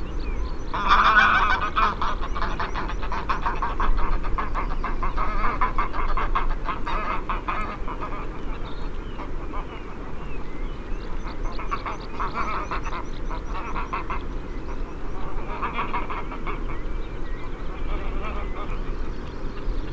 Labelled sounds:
Greylag Goose (Anser anser)
- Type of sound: call